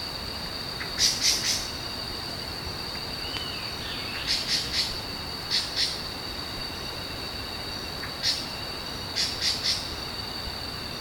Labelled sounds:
Pale-breasted Thrush (Turdus leucomelas)
- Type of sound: alarm call, call
- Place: PP Urugua-i, Misiones, Argentina
- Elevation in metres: 320
- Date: 2019-04-02 07:00